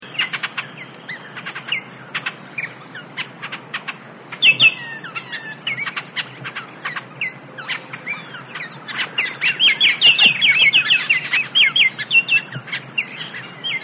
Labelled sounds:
Velvet-fronted Grackle (Lampropsar tanagrinus)
- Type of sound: call
- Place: General location in Beni department, Beni, Bolivia
- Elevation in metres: 125
- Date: 1998-06-30 9:10
- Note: LNS# 101775